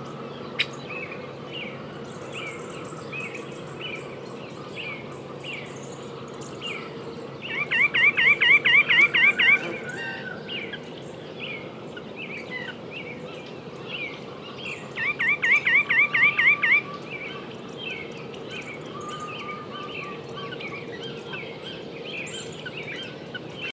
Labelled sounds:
White-breasted Nuthatch (Sitta carolinensis)
- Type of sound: song